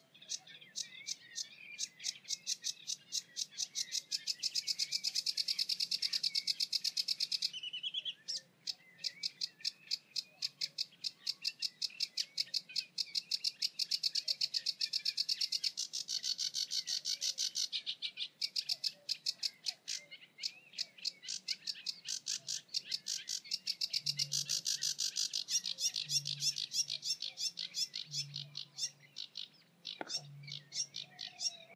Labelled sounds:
Sedge Warbler (Acrocephalus schoenobaenus)
- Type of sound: song
- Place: Oder-Spree (near Storkow (Mark)), Brandenburg, Germany
- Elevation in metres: 40
- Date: 2021-05-11 04:16